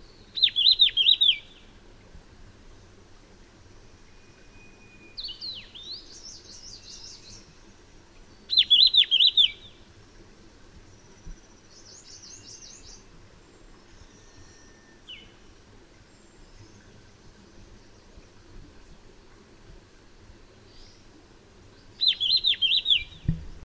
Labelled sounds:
Tawny-breasted Wren-Babbler (Spelaeornis longicaudatus)
- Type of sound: song